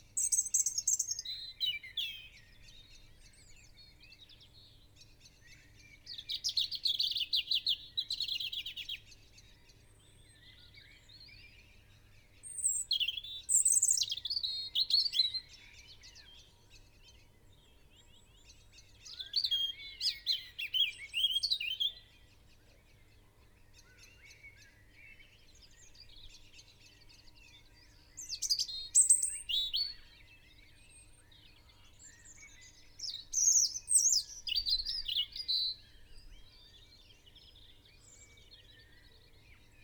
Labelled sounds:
European Robin (Erithacus rubecula)
- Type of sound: song